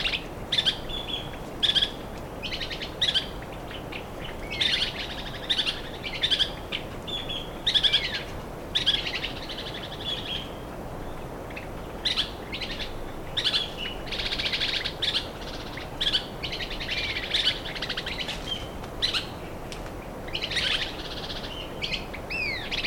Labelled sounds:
Western Fire-eye (Pyriglena maura)